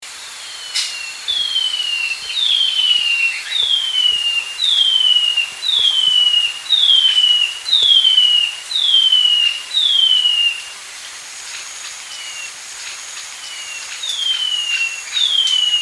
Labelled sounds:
Brown-headed Greenlet (Hylophilus brunneiceps)
- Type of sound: song
- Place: Junglaven Lodge, Amazonas, Venezuela
- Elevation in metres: 120
- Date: 2009-03-08